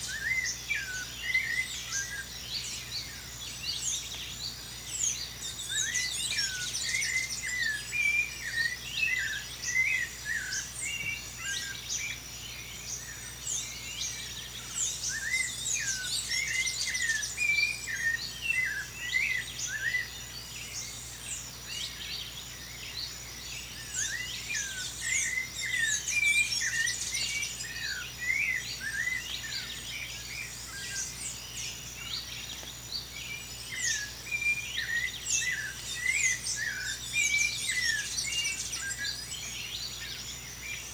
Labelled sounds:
Dagua Thrush (Turdus daguae)
- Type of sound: song